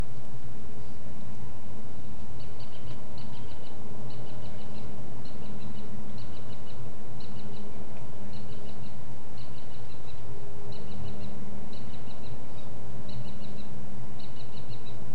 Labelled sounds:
Little Owl (Athene noctua)
- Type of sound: begging call
- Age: juvenile
- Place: Consdorf, Echternach, Grevenmacher, Luxembourg
- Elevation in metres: 340
- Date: 2020-07-03 01:30
- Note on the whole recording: Recorded using a SMM by Wildlife Acoustics in an Orchard - location given not correct (accuracy 5km radius) to avoid unnecessary disturbance!